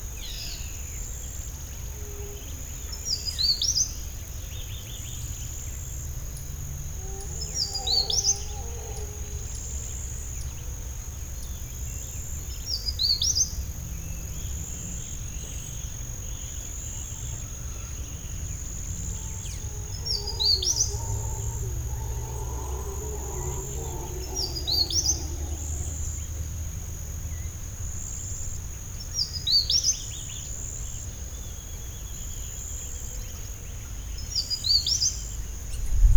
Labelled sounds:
Isthmian Wren (Cantorchilus elutus)
- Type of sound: song